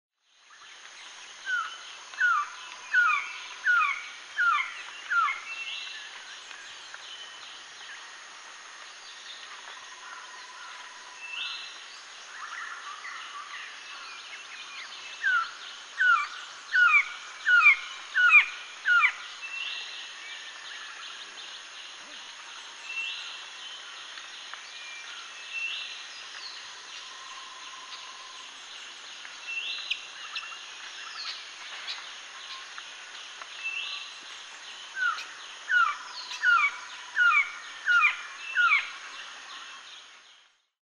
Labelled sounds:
Red-naped Trogon (Harpactes kasumba)